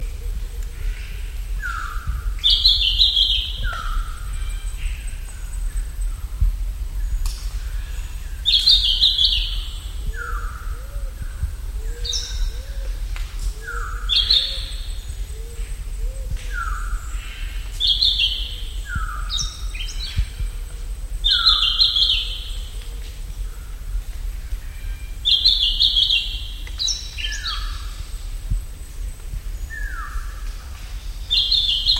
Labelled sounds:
Lemon-bellied Flyrobin (Microeca flavigaster)
- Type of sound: song
- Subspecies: tarara
- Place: Amamapare, Freeport, Papua, Indonesia
- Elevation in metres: 10
- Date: 1997-02-14 07:48